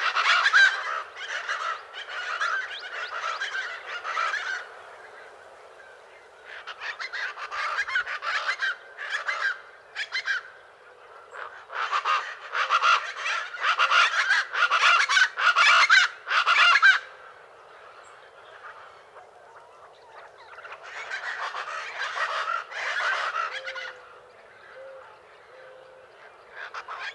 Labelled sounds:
Plain Chachalaca (Ortalis vetula)